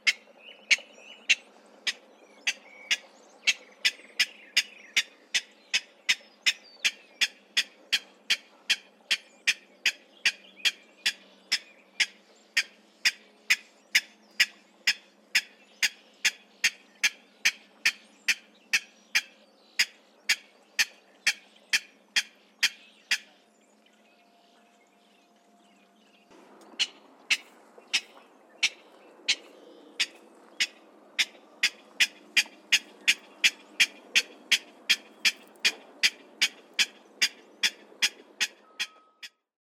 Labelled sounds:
King Rail (Rallus elegans)
- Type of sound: song